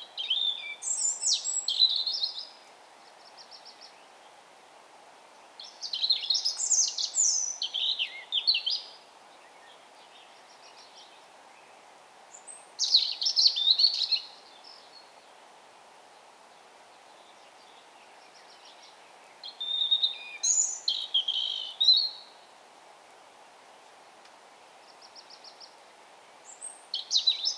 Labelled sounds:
European Robin (Erithacus rubecula)
- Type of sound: song